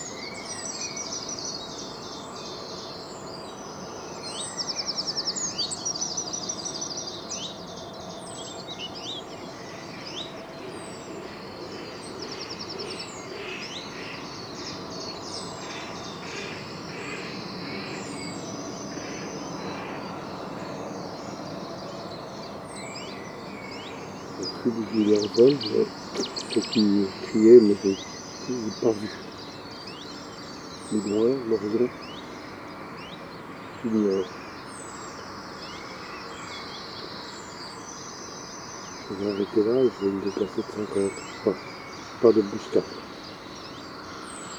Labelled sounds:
Eurasian Wren (Troglodytes troglodytes)
- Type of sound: song